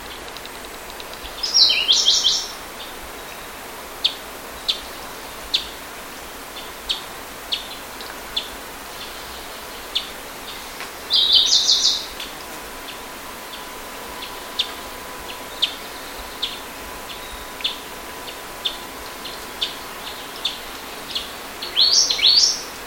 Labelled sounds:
Martens's Warbler (Phylloscopus omeiensis)
- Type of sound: song
- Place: Longcanggou, Yingjing, Sichuan, China
- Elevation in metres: 1800
- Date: 2015-06-09 16:30